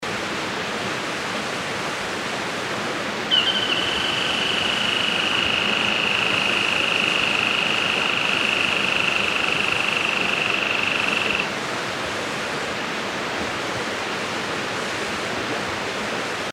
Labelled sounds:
Spillmann's Tapaculo (Scytalopus spillmanni)
- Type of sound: song, song after playback
- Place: Antioquia: Páramo de Frontino, Colombia
- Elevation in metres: 2600
- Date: 2004-08-17 07:18